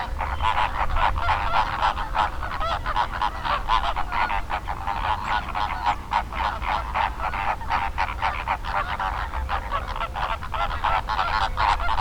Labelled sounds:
Greater Flamingo (Phoenicopterus roseus)
- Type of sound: call